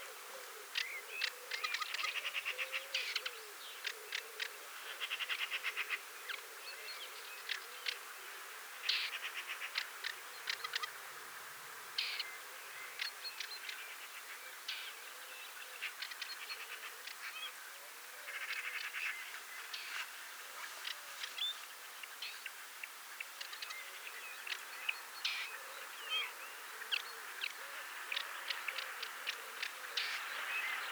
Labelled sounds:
Dartford Warbler (Curruca undata)
- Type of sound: call